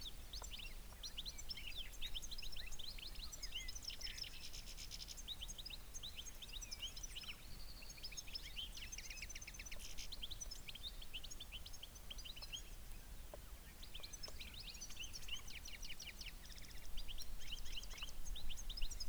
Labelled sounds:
European Goldfinch (Carduelis carduelis)
- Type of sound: song